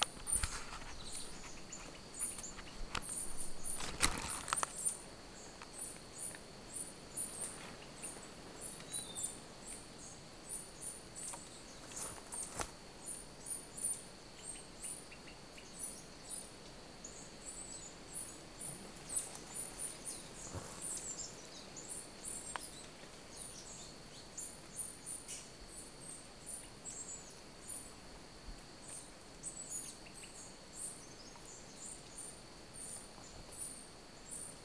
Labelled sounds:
Apo Sunbird (Aethopyga boltoni)
- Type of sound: call
- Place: Mt Dulang Dulang Mindanao, Philippines
- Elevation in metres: 2200
- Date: 2018-05-22 10:00